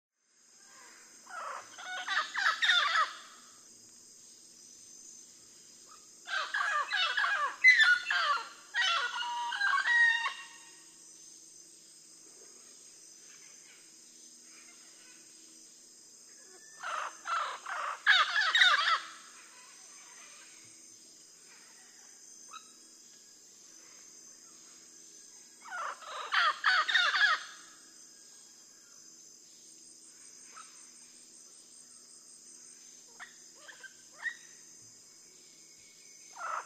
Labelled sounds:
Southern Mealy Amazon (Amazona farinosa)
- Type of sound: call
- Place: Matraca trail, Inirida, Guainia, Colombia
- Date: 2021-11-20 17:00